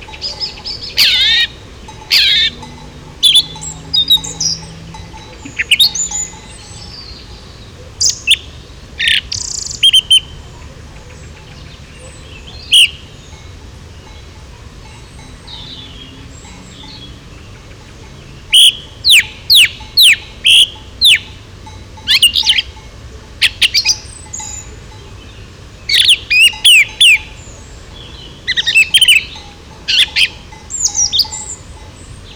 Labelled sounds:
Song Thrush (Turdus philomelos)
- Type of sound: song